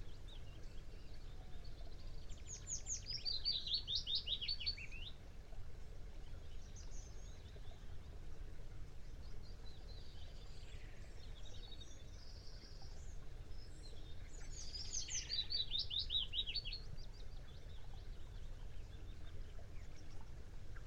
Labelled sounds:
Willow Warbler (Phylloscopus trochilus)
- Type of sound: song